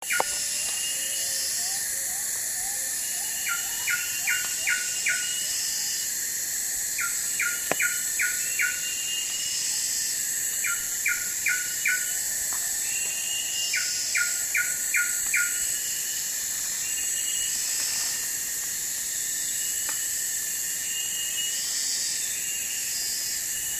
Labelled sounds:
Pin-striped Tit-Babbler (Mixornis gularis)
- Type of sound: call
- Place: Harapan Rainforest, Jambi, Indonesia
- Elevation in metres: 70
- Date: 2011-06-01 05:00